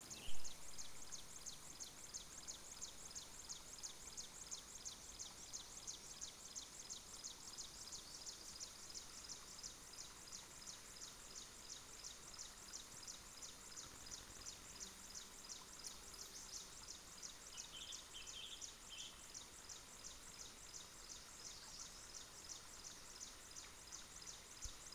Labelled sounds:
Chinese Leaf Warbler (Phylloscopus yunnanensis)
- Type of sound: song
- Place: Hubei, China
- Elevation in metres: 2000
- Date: 2023-05-12 17:49